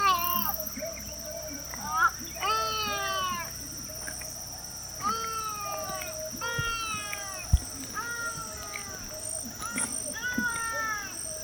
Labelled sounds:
Hadada Ibis (Bostrychia hagedash)
- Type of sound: call
- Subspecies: nilotica
- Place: Kibale (near Bigodi), Kamwenge, Western Region, Uganda
- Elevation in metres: 1200
- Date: 2023-07-02 15:30